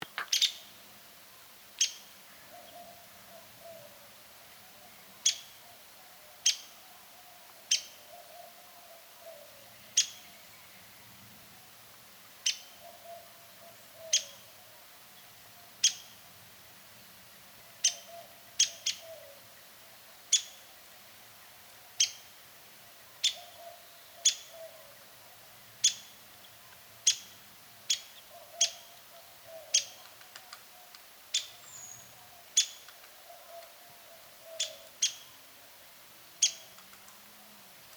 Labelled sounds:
Ladder-backed Woodpecker (Dryobates scalaris)
- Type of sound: call
- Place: Cibola Valley Conservation Area, La Paz County, Arizona, United States
- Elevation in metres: 80
- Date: 2020-05-21 07:00